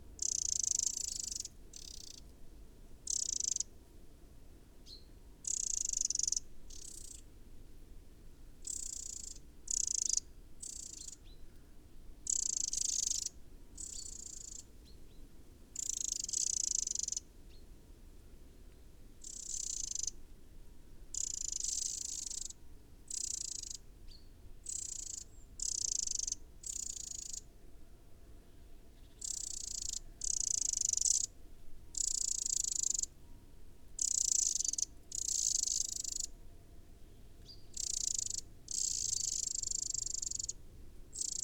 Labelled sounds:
Eurasian Wren (Troglodytes troglodytes)
- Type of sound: call